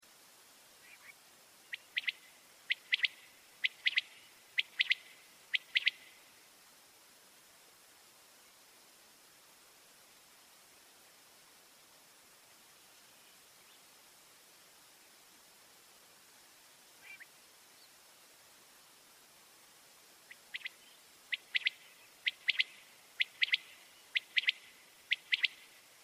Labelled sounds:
Common Quail (Coturnix coturnix)
- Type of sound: song
- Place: Straume, Radoey, Hordaland, Norway
- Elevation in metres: 20
- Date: 2011-06-23 01:50